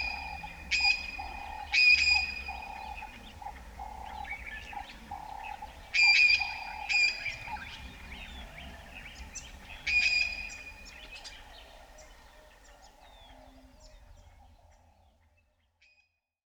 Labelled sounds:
Brown-necked Parrot (Poicephalus fuscicollis)
- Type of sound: call